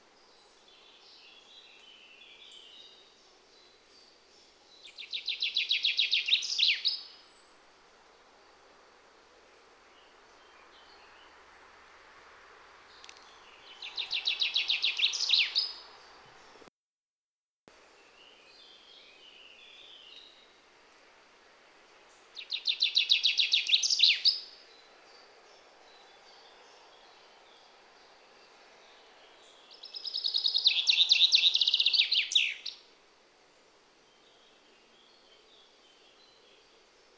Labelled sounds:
Common Chaffinch (Fringilla coelebs)
- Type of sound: song